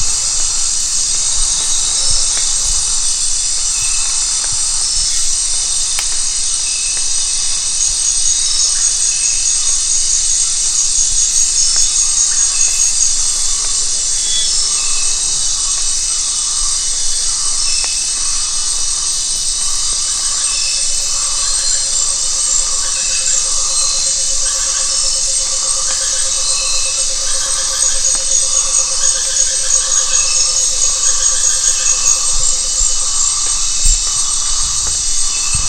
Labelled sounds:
Tawny-bellied Screech Owl (Megascops watsonii)
- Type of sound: song